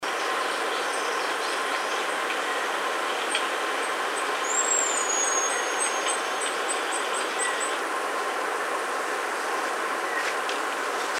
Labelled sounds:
Barred Fruiteater (Pipreola arcuata)
- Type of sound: dawn song, song
- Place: Wayqecha Research Station, Manu Road, Peru
- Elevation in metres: 2900
- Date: 2018-05-21 09:17